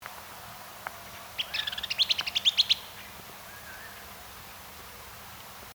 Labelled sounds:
Western Kingbird (Tyrannus verticalis)
- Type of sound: call, flight call
- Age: adult
- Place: Palo Verde Ecological Reserve, Riverside County, California, United States
- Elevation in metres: 90
- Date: 2020-04-01 09:00
- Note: About 30m away in mesquite bosque near cottonwood planting